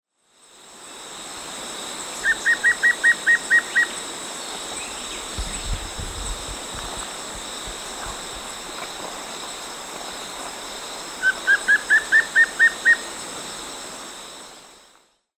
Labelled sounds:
Wing-barred Piprites (Piprites chloris)
- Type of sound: song
- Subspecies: tschudii
- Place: Zamora-Chinchipe: El Chorro area, SE of Zumba, Ecuador
- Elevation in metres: 900
- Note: Moore et al. 2013: Bird Sounds of Ecuador DVD In response to another bird singing